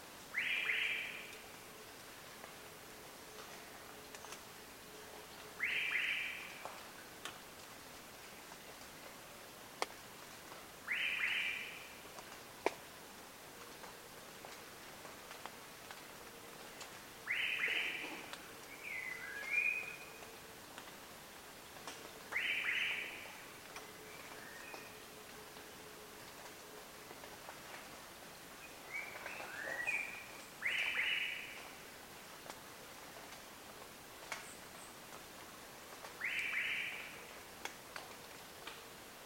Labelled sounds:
Fülleborn's Boubou (Laniarius fuelleborni)
- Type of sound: call
- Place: Dibililo camp, Mafwemiro forest, Mpwapwa, Dodoma Region, Tanzania
- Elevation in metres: 1972
- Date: 2019-06-24 07:28